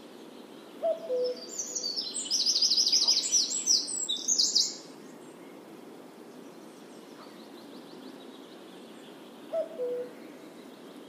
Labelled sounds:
Common Cuckoo (Cuculus canorus)